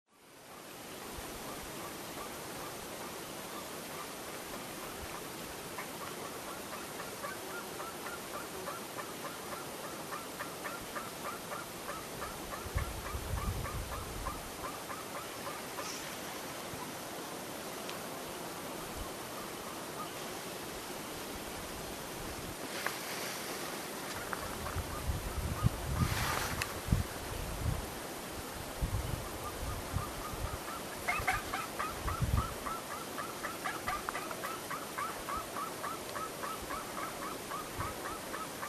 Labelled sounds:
Bearded Guan (Penelope barbata)
- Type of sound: alarm call
- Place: San Lucas, Loja, Loja, Ecuador
- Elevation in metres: 3200
- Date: 2019-10-09 08:00